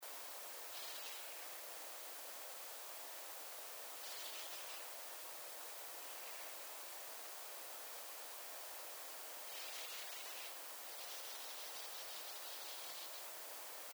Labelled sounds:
Streak-throated Barwing (Actinodura waldeni)
- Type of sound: call
- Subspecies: poliotis
- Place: Mount Victoria, Myanmar
- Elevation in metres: 2500
- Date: 2014-12-04 11:10